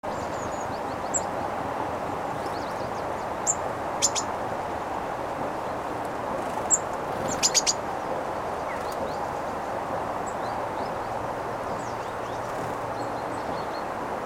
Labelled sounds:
Great Tit (Parus major)
- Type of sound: call
- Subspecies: major
- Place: Cheboksary, gorod Cheboksary, Chuvashia Republic, Russian Federation
- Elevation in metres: 150
- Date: 2015-01-15 11:30